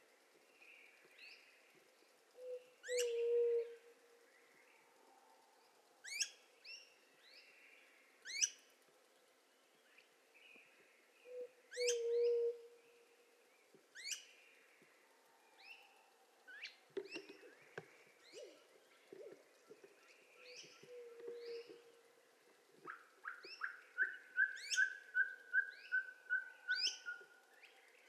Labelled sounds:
White-tipped Dove (Leptotila verreauxi)
- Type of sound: song